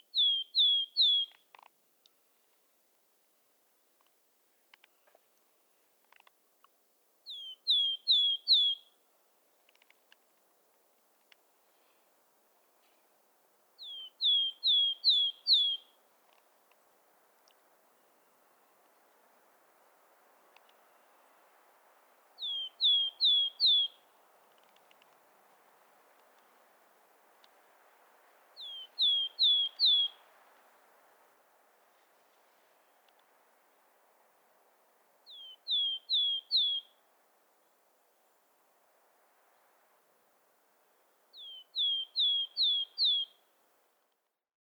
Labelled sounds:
Willow Tit (Poecile montanus)